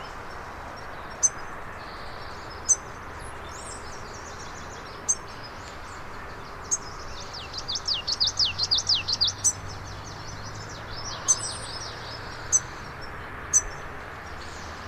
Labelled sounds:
Brown-headed Cowbird (Molothrus ater)
- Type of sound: call